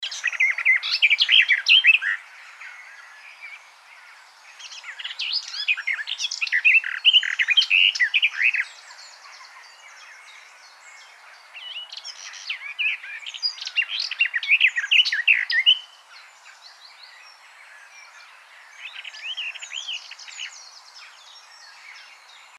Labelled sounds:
Garden Warbler (Sylvia borin)
- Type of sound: song
- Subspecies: borin
- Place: Knepp Estate, West Grinstead, West Sussex, England, United Kingdom
- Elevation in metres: 20
- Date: 2021-06-26 08:09